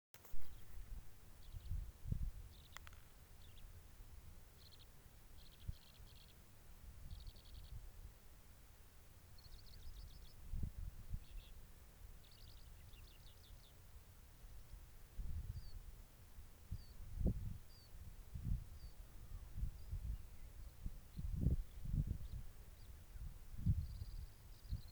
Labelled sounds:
Sand Lark (Alaudala raytal)
- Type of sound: flight call
- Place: Burha Mayang Par, Kamrup, Assam, India
- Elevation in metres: 50
- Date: 2019-01-26 09:00
- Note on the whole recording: Many birds were seen in the area. Most of them were engaged in flight-song displays